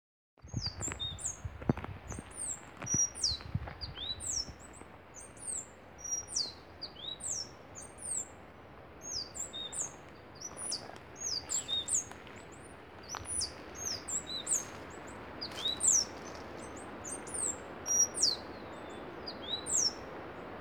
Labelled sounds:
Grey-browed Brushfinch (Arremon assimilis)
- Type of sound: song
- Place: BioAndina Reserve entrance Road, Guasca, Cundinamarca, Colombia
- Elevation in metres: 2600
- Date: 2016-03-29 11:00